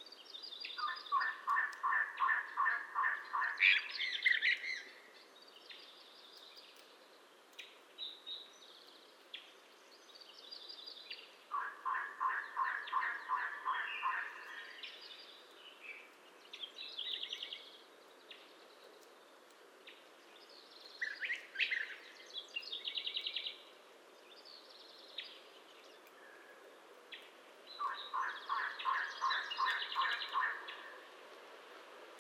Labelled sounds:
Elegant Trogon (Trogon elegans)
- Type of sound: call